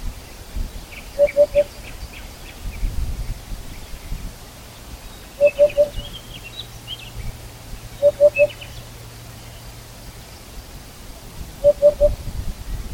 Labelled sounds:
Eurasian Hoopoe (Upupa epops)
- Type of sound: song